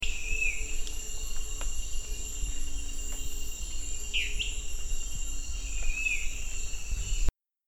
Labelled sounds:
Spot-winged Antshrike (Pygiptila stellaris)
- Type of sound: song
- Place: Porto Velho, Rondônia, Brazil
- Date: 2014-09-27
- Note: Registrada no município de Porto Velho, RO. Coordenada do registro não coletada